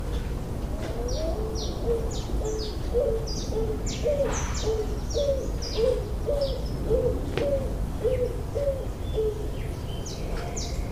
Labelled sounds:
Picazuro Pigeon (Patagioenas picazuro)
- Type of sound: song
- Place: Reserva do Setor Sítio de Recreio Caraíbas-Goiânia, Goiás, Brazil
- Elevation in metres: 750
- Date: 2024-02-26 18:30